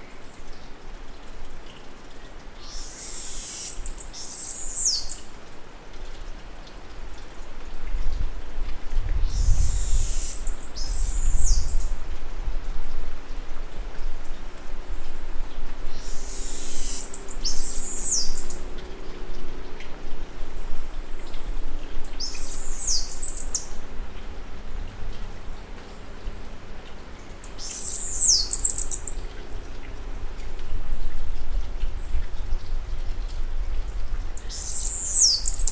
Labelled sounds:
Bananaquit (Coereba flaveola)
- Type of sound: song